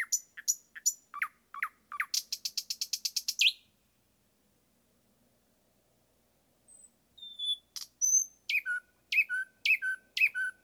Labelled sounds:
Thrush Nightingale (Luscinia luscinia)
- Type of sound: song